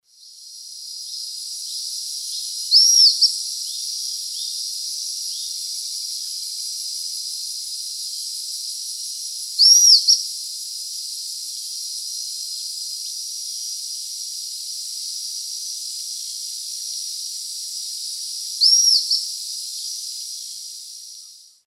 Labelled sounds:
Rufous-thighed Kite (Harpagus diodon)
- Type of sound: call
- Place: RP La Araucaria, San Pedro, Misiones, Argentina
- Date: 1989-12-13